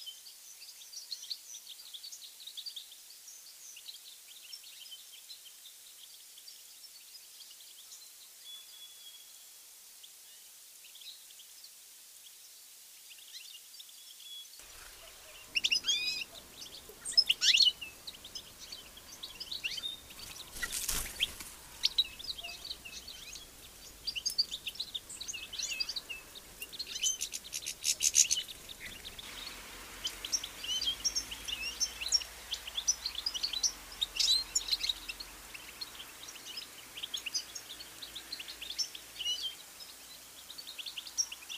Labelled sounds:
European Goldfinch (Carduelis carduelis)